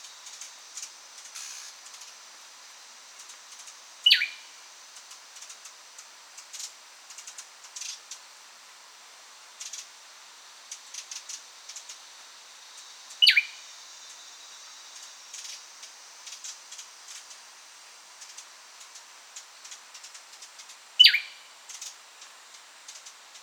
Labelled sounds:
Riverside Wren (Cantorchilus semibadius)